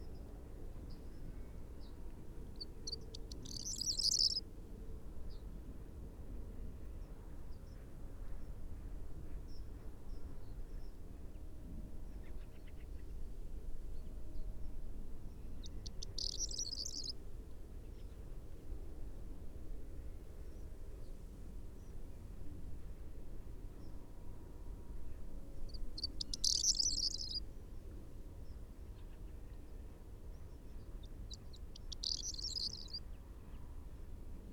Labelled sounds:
Corn Bunting (Emberiza calandra)
- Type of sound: song
- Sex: male
- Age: adult
- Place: Ryedale District, (near West Lutton), North Yorkshire, England, United Kingdom
- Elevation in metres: 90
- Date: 2019-12-07 09:02
- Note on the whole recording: Corn bunting song ... parabolic ... not filtered ... background noise